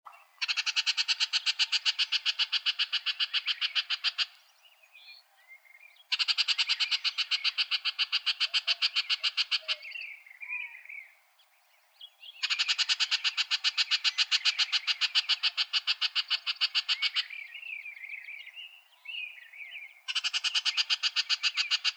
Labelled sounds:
Bullock's Oriole (Icterus bullockii)
- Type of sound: song
- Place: Portal, Arizona, United States
- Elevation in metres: 1400
- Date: 2013-05-24 04:45
- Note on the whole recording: dawn rattles with some dawn songs, mostly overwhelmed by Summer Tanager